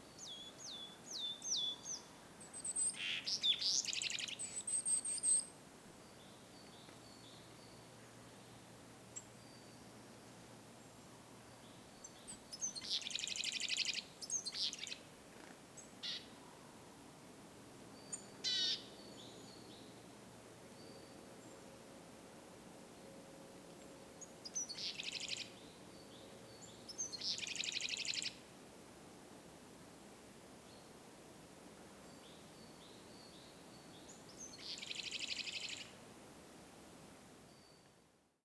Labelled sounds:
Willow Tit (Poecile montanus)